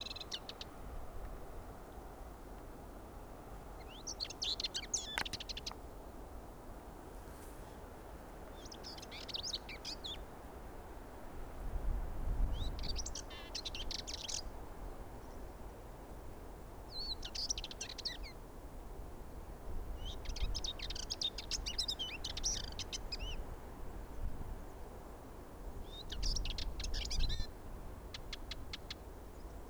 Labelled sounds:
Western Subalpine Warbler (Curruca iberiae)
- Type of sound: call, song
- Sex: male
- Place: Arrondissement de Carpentras (near Beaumont-du-Ventoux), Vaucluse, Provence-Alpes-Côte d'Azur, France
- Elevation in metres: 850
- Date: 2023-03-25 12:30
- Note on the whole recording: Potential Eastern Subalpine Warbler